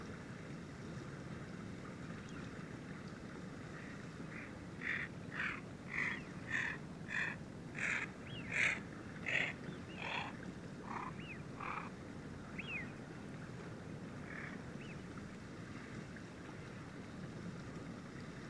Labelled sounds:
Eurasian Wigeon (Mareca penelope)
- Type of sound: nocturnal flight call
- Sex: female
- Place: Ballyvoge, Cork, County Cork, Ireland
- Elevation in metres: 50
- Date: 2022-02-13 02:00